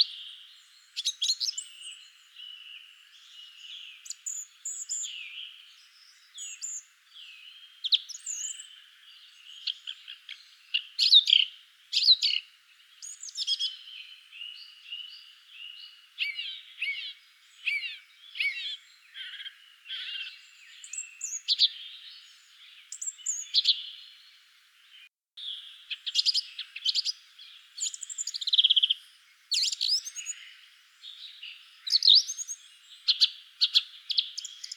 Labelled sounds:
Song Thrush (Turdus philomelos)
- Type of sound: song